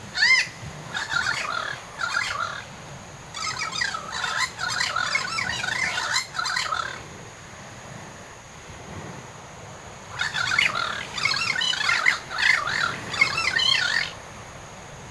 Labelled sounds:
Cuban Crow (Corvus nasicus)
- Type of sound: call